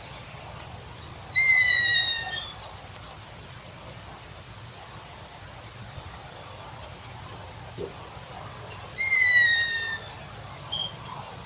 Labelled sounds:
Savanna Hawk (Buteogallus meridionalis)
- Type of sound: song
- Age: adult
- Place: Serra, Espírito Santo, Brazil
- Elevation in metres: 0
- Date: 2018-05-30 15:00
- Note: Indivíduo observado em algumas áreas alagadas do entorno da cidade